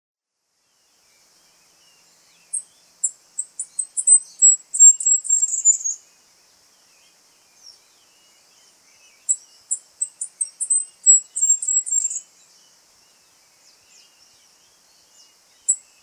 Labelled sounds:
Masked Flowerpiercer (Diglossa cyanea)
- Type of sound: song
- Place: Los Frailes area, Merida, Venezuela
- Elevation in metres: 3700
- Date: 2007-08-09